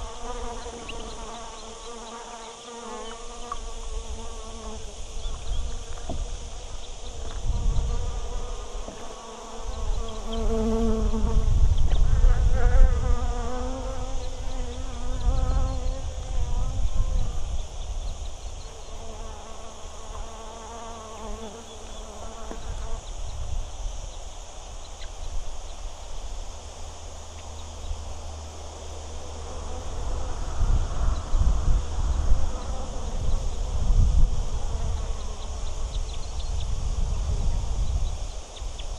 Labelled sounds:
Red Crossbill (Loxia curvirostra)